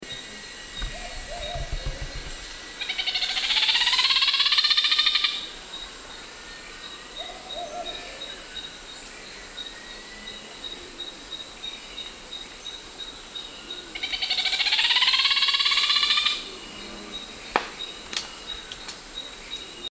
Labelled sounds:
Bolivian Recurvebill (Syndactyla striata)
- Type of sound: song
- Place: Serranía Sadiri, Madidi NP, La Paz, Bolivia
- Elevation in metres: 900
- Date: 2019-10-10 09:47
- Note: playback XC506025 (recorded one day before) used about 1 hour before this song was captured